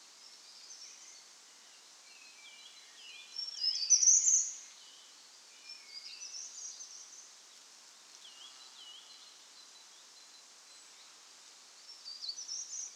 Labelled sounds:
Short-toed Treecreeper (Certhia brachydactyla)
- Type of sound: song